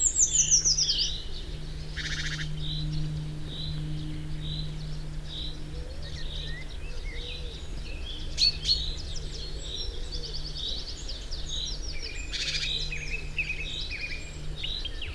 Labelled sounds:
Eurasian Treecreeper (Certhia familiaris)
- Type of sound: song